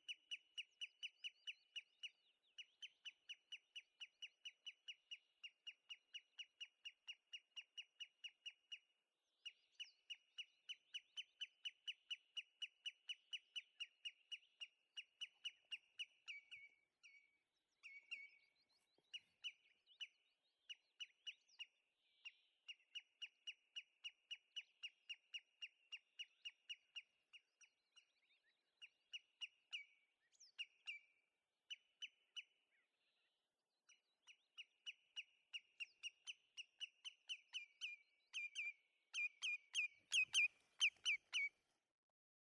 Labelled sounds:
Common Greenshank (Tringa nebularia)
- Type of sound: alarm call